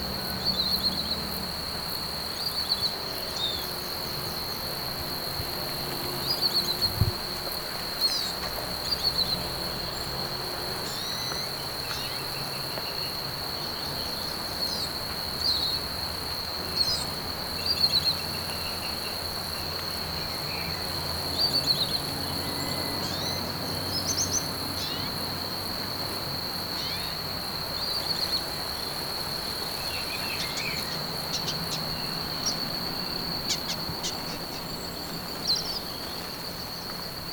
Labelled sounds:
Lesser Goldfinch (Spinus psaltria)
- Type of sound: call, song
- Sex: male
- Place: Antioquia, Municipio de Yarumal, Vereda Corcovado, carretera entre el Alto de Ventanas y el Cedro, Finca Villa Nueva., Colombia
- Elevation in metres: 2100
- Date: 2013-04-26 07:15
- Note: Ref: OHMYA 600.Macho en copa de arbol a 15m en borde de bosque. A 30m del mic. Vocalización natural